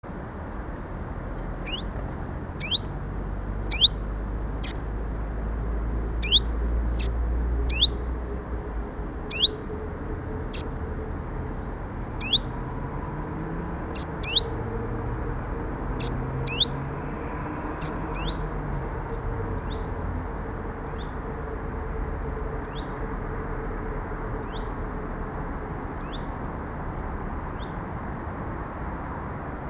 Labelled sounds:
Common Chiffchaff (Phylloscopus collybita)
- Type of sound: alarm call
- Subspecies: abietinus
- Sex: female
- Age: adult
- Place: Botanicheskiy sad (near Cheboksary), Gorod Cheboksary, Chuvashia, Russian Federation
- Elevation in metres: 180
- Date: 2021-08-01 10:00